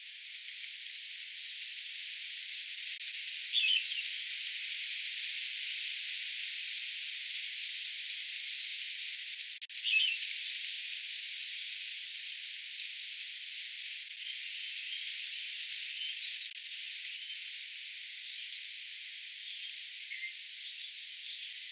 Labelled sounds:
Red-whiskered Bulbul (Pycnonotus jocosus)
- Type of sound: call